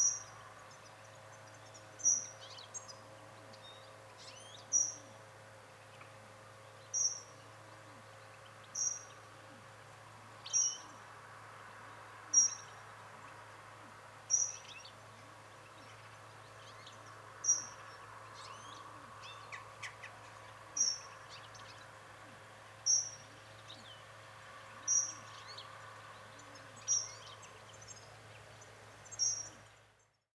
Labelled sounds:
Dunnock (Prunella modularis)
- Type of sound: call